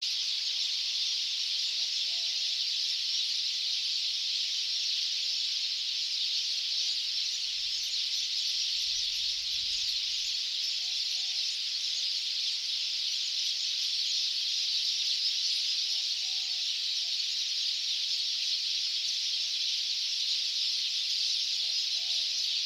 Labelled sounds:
Spanish Sparrow (Passer hispaniolensis)
- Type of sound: call
- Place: Riyadh, Ar-Riyad, Riyadh Province, Saudi Arabia
- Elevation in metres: 480
- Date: 2021-05-08 07:00